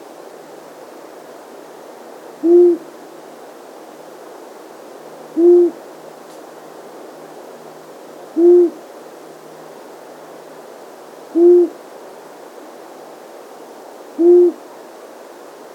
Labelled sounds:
Long-eared Owl (Asio otus)
- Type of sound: song